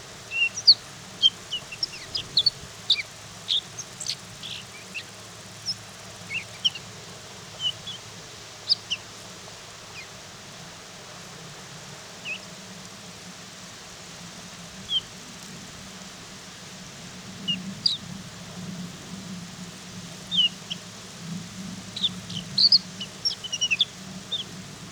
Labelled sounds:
Whinchat (Saxicola rubetra)
- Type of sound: subsong